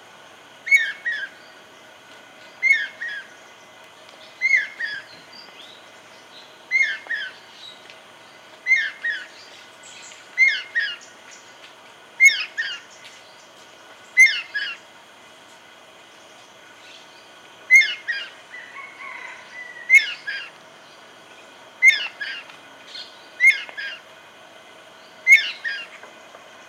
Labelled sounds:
Stork-billed Kingfisher (Pelargopsis capensis)
- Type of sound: song